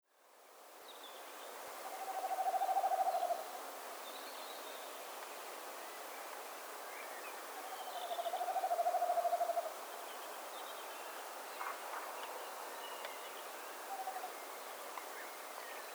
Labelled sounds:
Tawny Owl (Strix aluco)
- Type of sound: call
- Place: Naturpark Stromberg-Heuchelberg, Baden-Württemberg, Germany
- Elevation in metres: 400
- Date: 2015-03-24
- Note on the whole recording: End of dusk, mixed forest